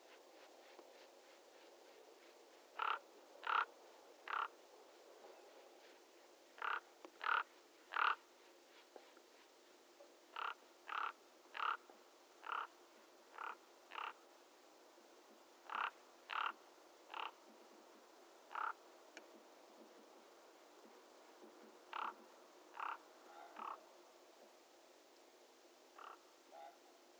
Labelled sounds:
Northern Raven (Corvus corax)
- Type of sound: call
- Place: Kniptjärn, Falun, Sweden
- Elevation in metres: 240
- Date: 1978-10-29 08:30
- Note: Calls and wing flaps from a flying bird. (Old tape recording.)